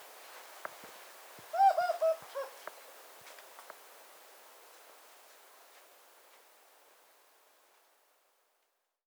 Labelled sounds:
Jocotoco Antpitta (Grallaria ridgelyi)
- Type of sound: call
- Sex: female
- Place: Zamora-Chinchipe: Tapichalaca reserve, Ecuador
- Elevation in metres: 2500
- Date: 2023-12-25 08:00
- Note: probably the female